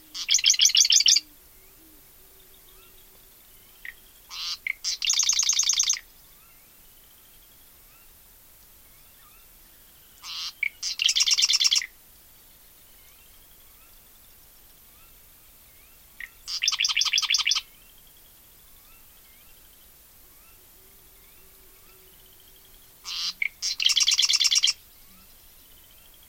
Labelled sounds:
Marsh Wren (Cistothorus palustris)
- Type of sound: song